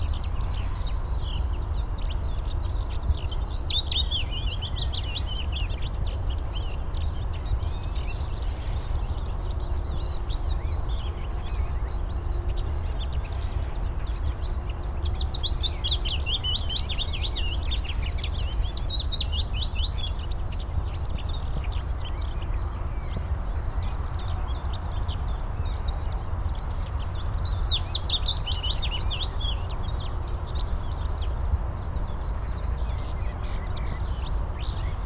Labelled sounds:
Willow Warbler (Phylloscopus trochilus)
- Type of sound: song
- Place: Lancone di Gussola Cremona, Italy
- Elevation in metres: 25
- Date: 2010-03-24 08:00